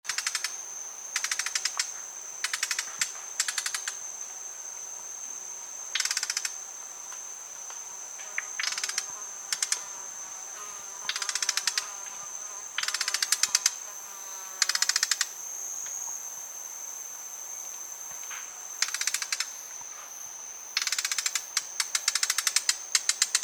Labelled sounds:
Grey-breasted Wood Wren (Henicorhina leucophrys)
- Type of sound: call
- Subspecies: leucophrys
- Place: Cerro Pirre (ridge), Panama
- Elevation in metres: 1100
- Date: 2016-12-14